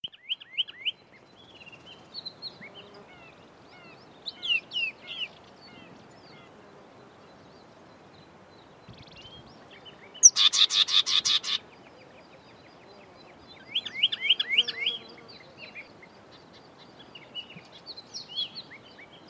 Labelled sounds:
Grey Tit (Melaniparus afer)
- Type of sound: song
- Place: Aberdeen Plain, Western District, Eastern Cape, South Africa
- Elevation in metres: 480
- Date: 2018-11-04 11:00
- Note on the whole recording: A group of 3 Grey Tits seen foraging and singing while doing so in Acacia Karoo trees in spring. This sound clip contains a variety of their calls